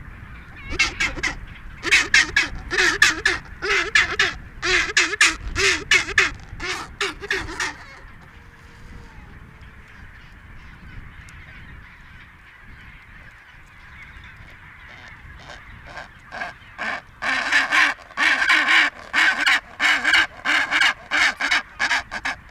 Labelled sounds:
Chinstrap Penguin (Pygoscelis antarcticus)
- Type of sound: call